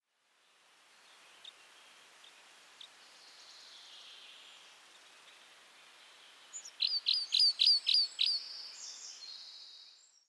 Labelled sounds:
Red Crossbill (Loxia curvirostra)
- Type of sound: song
- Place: Selgise, Peipsiääre Parish, Tartu maakond, Estonia
- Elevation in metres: 100
- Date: 2021-06-06 08:30
- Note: Short song phrase. HPF NR. Same as XC656653